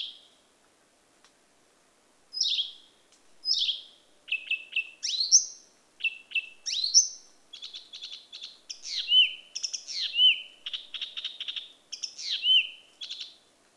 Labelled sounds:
Blyth's Reed Warbler (Acrocephalus dumetorum)